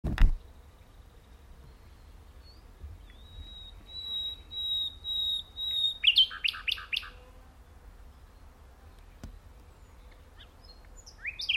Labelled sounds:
Common Nightingale (Luscinia megarhynchos)
- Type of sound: song
- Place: Eğirdir, Eğirdir, Isparta, Turkey
- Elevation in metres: 900
- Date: 2018-04-14 09:00